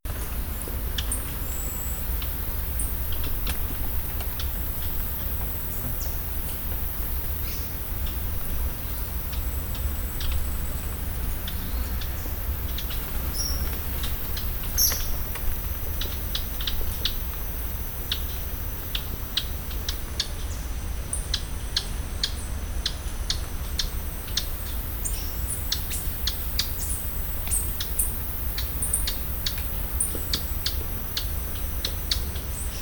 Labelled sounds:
Grey-headed Tanager (Eucometis penicillata)
- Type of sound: call
- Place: Pipeline Road, Soberania National Park, Panama
- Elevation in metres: 70
- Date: 2017-03-09 08:49